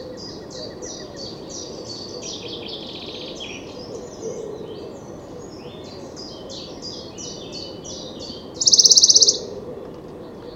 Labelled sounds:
Western Bonelli's Warbler (Phylloscopus bonelli)
- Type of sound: song